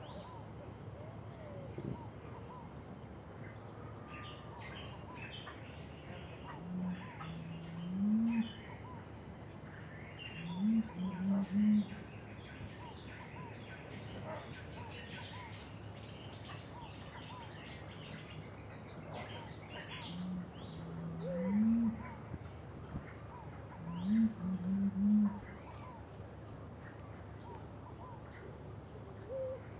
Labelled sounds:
Crestless Curassow (Mitu tomentosum)
- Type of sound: song